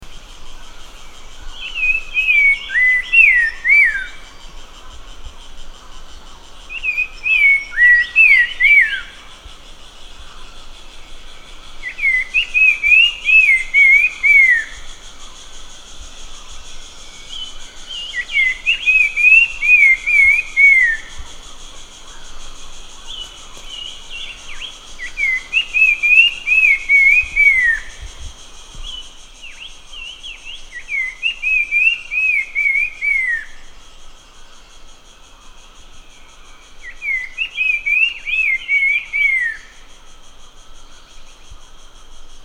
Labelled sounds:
Red-faced Liocichla (Liocichla phoenicea)
- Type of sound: song
- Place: Eaglenest Wildlife Sanctuary, Arunachal Pradesh, India
- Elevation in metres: 1300
- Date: 2012-04-24 08:10
- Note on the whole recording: Natural calls. Seen briefly, calling from dense vegetation dominated by scrub - with some bamboo